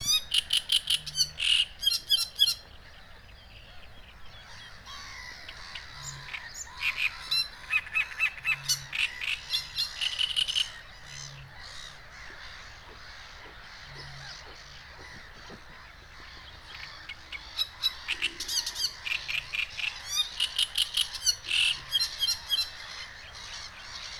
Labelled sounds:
Great Reed Warbler (Acrocephalus arundinaceus)
- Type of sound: song
- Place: Lake Takern, Sweden
- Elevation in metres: 100
- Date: 2022-05-23 07:26